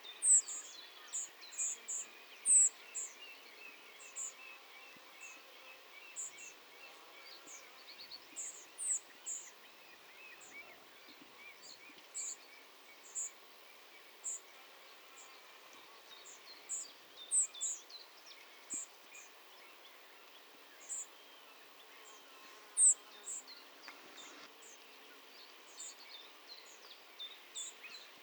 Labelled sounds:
Yellowhammer (Emberiza citrinella)
- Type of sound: begging call, call
- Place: Sääre, Saaremaa Parish, Saare maakond, Estonia
- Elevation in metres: 0
- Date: 2020-07-10 06:00